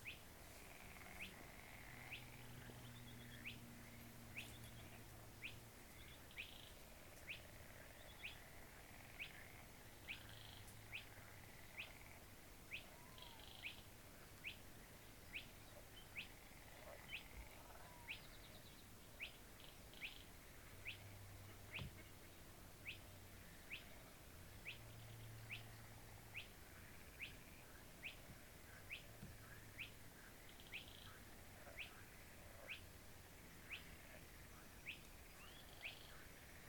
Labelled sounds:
Spotted Crake (Porzana porzana)
- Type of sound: song